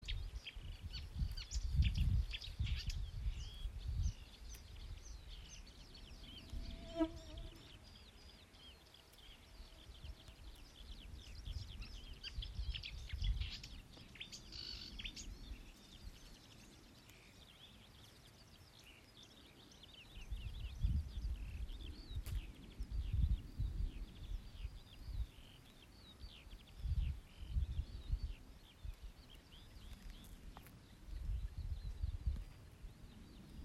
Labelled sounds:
Marsh Warbler (Acrocephalus palustris)
- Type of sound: song
- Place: Strängnäs Municipality, Södermanlands län, Sweden
- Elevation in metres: 10
- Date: 2019-07-06 07:38